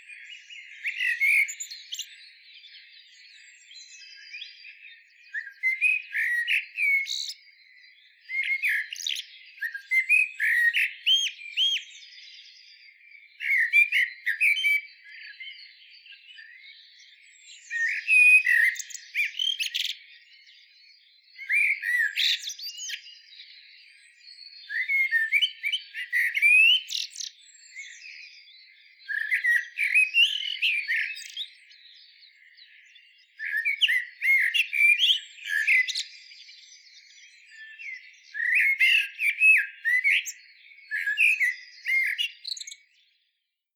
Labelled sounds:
Common Blackbird (Turdus merula)
- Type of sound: song